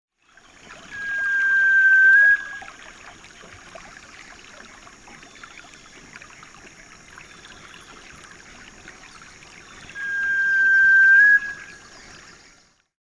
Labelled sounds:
Sunbittern (Eurypyga helias)
- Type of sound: song
- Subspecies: helias
- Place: Cristalino Jungle Lodge, MT, Brazil
- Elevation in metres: 200
- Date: 2011-09-13 6:30
- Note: Natural vocalization. On bank of Rio Cristalino